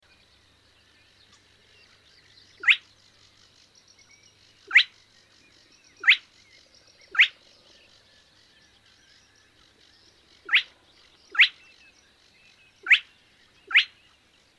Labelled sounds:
Spotted Crake (Porzana porzana)
- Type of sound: song
- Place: Zajky, Poland
- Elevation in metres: 110
- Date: 2012-05-03 4:53
- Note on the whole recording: a bird calling from a wet meadow